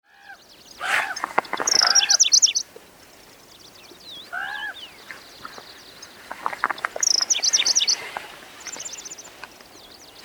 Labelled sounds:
Middendorff's Grasshopper Warbler (Helopsaltes ochotensis)
- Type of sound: song
- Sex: male
- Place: Yelizovsky District, Kamchatka Krai, Russian Federation
- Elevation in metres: 10
- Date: 2019-07-03 05:30